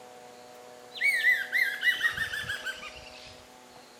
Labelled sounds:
Buff-throated Woodcreeper (Xiphorhynchus guttatus)
- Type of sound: call
- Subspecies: guttatoides
- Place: Porto Franco, Maranhão Ecopousada Brasil, Brazil
- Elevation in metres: 280
- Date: 2022-12-01 10:19